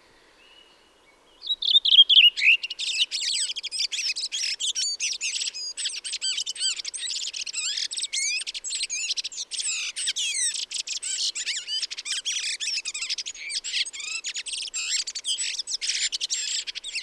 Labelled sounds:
Redwing (Turdus iliacus)